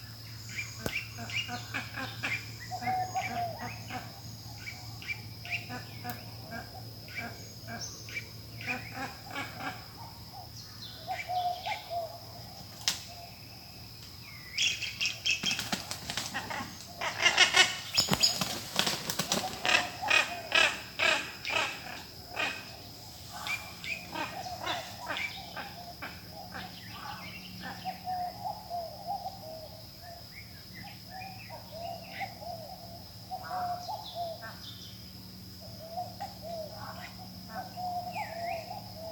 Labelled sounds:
Raja Shelduck (Radjah radjah)
- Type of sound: call
- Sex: female, male
- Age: adult
- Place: Holmes, Darwin Municipality, Northern Territory, Australia
- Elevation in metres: 10
- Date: 2023-07-28 08:15
- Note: vocalisations from birds during mating behaviour; loud calls and flapping (0:16-0:32) during what appeared to be a failed copulation attempt by a male